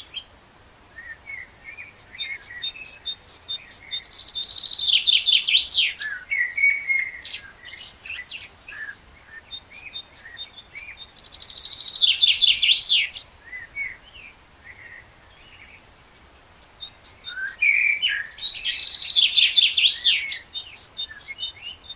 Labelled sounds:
Common Blackbird (Turdus merula)
- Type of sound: song